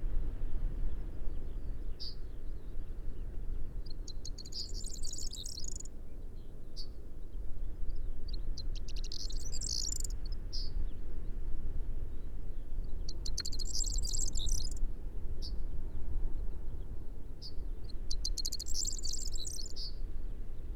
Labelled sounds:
Corn Bunting (Emberiza calandra)
- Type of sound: song